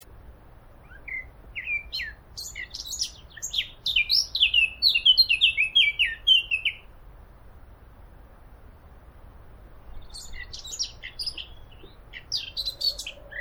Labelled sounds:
Eurasian Blackcap (Sylvia atricapilla)
- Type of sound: song
- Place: Nago-Torbole, Provincia di Trento, Trentino-Alto Adige, Italy
- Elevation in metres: 220
- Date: 2016-06-18 07:00